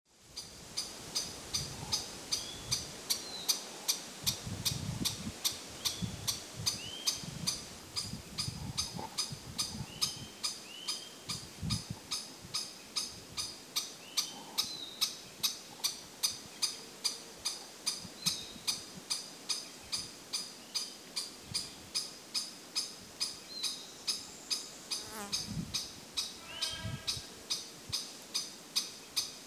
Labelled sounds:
Streaked Flycatcher (Myiodynastes maculatus)
- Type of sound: call
- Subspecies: chapmani
- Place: Reserva Natural La Ceiba (Zapotillo - Loja) Cabeza de Toro, Ecuador
- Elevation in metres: 460
- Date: 2014-02-13 17:30